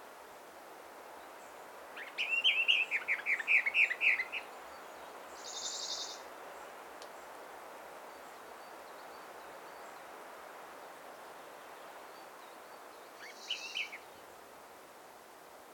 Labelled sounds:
Western Orphean Warbler (Curruca hortensis)
- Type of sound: song